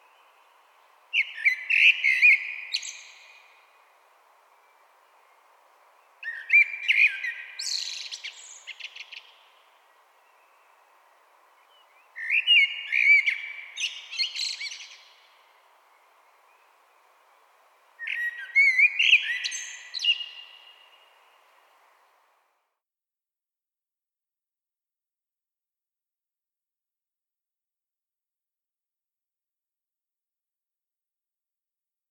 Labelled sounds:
Common Blackbird (Turdus merula)
- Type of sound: song